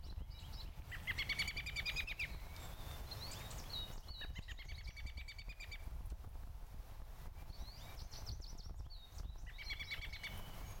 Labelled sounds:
American Robin (Turdus migratorius)
- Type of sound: call
- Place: Heenan-Menfi Memorial Airport (near Norfolk), Norfolk County, Massachusetts, United States
- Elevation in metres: 40
- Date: 2020-03-22 09:00